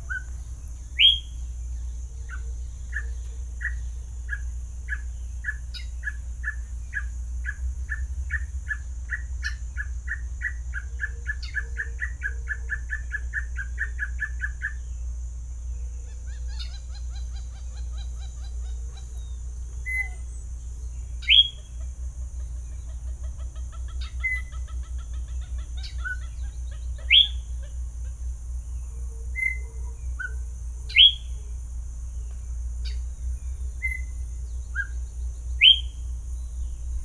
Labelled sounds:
Black-striped Sparrow (Arremonops conirostris)
- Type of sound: song